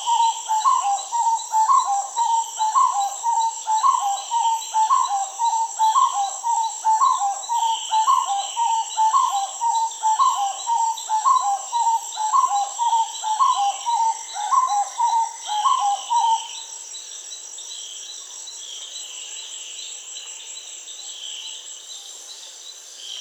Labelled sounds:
Starred Wood Quail (Odontophorus stellatus)
- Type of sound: song